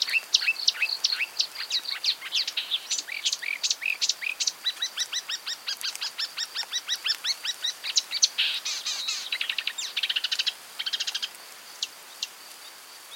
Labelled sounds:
Marsh Warbler (Acrocephalus palustris)
- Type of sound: song